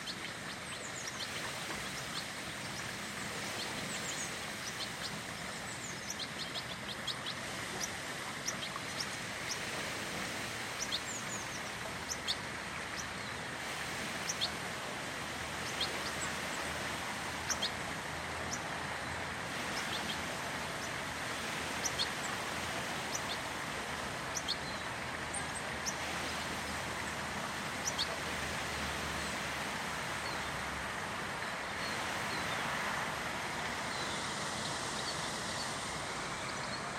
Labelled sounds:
European Goldfinch (Carduelis carduelis)
- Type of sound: begging call